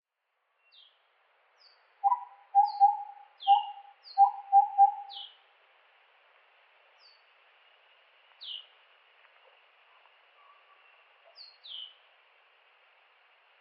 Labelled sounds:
Sunda Owlet (Taenioptynx sylvaticus)
- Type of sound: song
- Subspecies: borneensis
- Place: Mount Kinabalu, Silau Silau Trail, Sabah, Borneo, Malaysia
- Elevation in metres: 1600
- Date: 2023-11-03 12:30